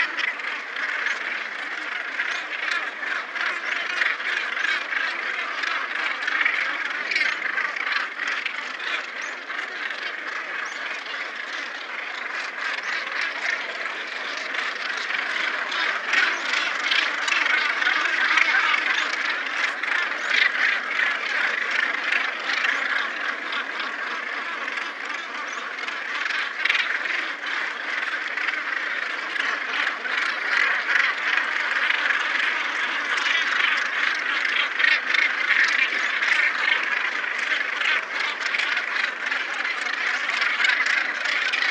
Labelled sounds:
Northern Gannet (Morus bassanus)
- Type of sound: call